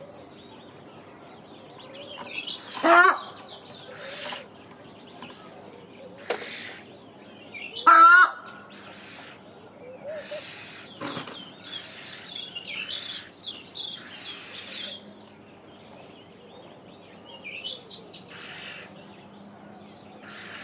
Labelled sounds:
Hadada Ibis (Bostrychia hagedash)
- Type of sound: begging call, call
- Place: Grahamstown, Western District, Eastern Cape, South Africa
- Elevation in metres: 600
- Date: 2018-05-11 07:00
- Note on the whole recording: Two different vocalisations from the Hadada Ibis. Three Hadeda Ibis were seen roosting in a large suburban tree before sunrise in autumn. The raspy call throughout the sound clip is one of the birds, presumably a large juvenile begging. I have noticed this particular bird often makes this sound while with another one in the tree. The rest of the clip is interspersed with single calls from one of the birds, kind of warning the other two that it is almost time to fly off to feed for the day when it gets light enough to see. The end of the clip is when they all fly off together to feed